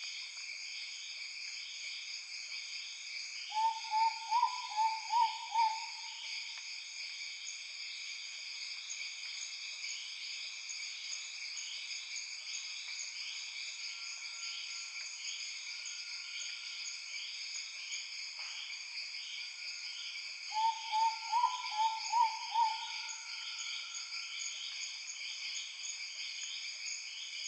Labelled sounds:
Spotted Antpitta (Hylopezus macularius)
- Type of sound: song